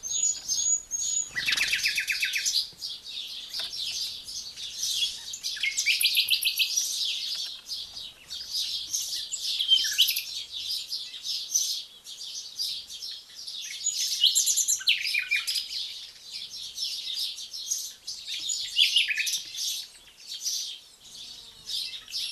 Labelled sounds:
House Sparrow (Passer domesticus)